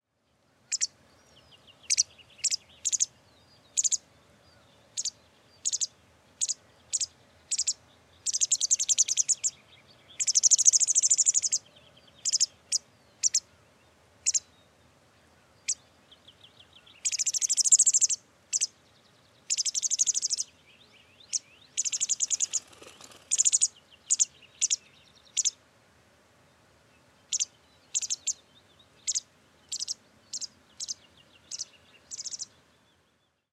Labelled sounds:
White Wagtail (Motacilla alba)
- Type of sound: call
- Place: Kåddis, Umeå, Västerbottens län, Sweden
- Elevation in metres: 60
- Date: 2023-06-28 05:00